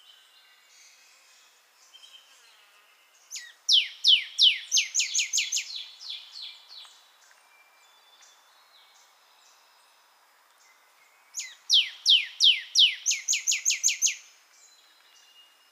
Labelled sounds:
Green-backed Sparrow (Arremonops chloronotus)